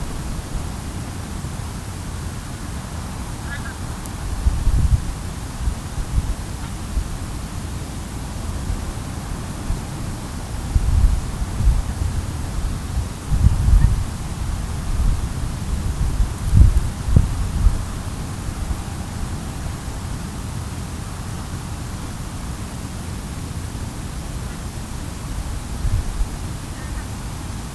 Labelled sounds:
Tundra Bean Goose (Anser serrirostris)
- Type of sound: call, flight call, nocturnal flight call
- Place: Filey, North Yorkshire, England, United Kingdom
- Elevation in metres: 40
- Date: 2022-01-15 17:07